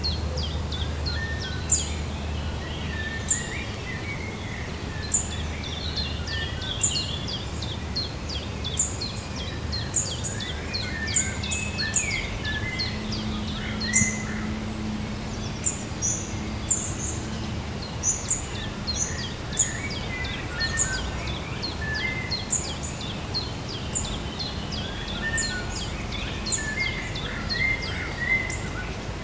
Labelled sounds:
Song Thrush (Turdus philomelos)
- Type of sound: call
- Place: Rhein-Kreis Neuss (near Neuss), Düsseldorf, Nordrhein-Westfalen, Germany
- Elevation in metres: 40
- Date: 2022-06-10 19:30
- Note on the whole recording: Hi, is this a juvenile begging call from a European Robin / Rotkehlchen? If not, what? Dense bushes, willows, reed, small stream, stinging nettle, blackberries. Thanks!